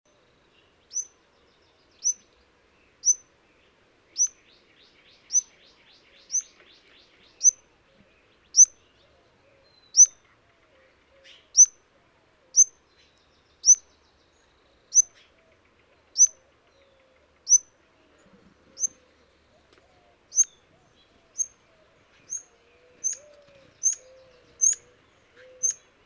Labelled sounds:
Blue-throated Mountaingem (Lampornis clemenciae)
- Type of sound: call, song
- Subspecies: bessophilus
- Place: Portal, Arizona, United States
- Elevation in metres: 1400
- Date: 2015-06-02 05:47
- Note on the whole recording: dominant male giving seep song inside standard seep-song clump of junipers, with up to five, usually three or four, males then having face-offs followed by chases, hovering inside the clump and giving sweet chirps, at times going up to 10m up into the sky as part of the chase; a daily event, usually after the dawn seep song period; interval shortened at 4:05